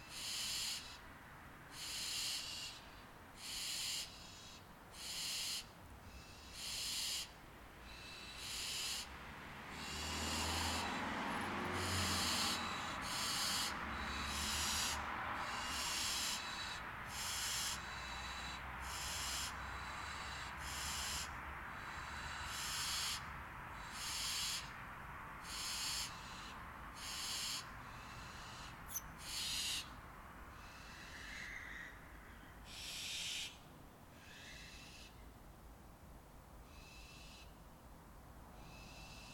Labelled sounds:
Western Barn Owl (Tyto alba)